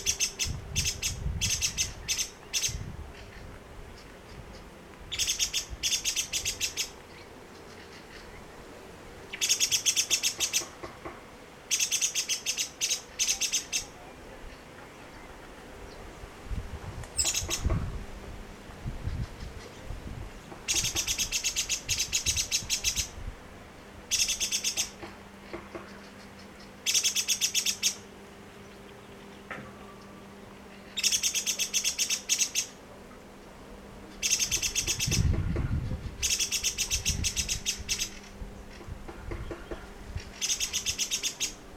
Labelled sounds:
Song Thrush (Turdus philomelos)
- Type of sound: alarm call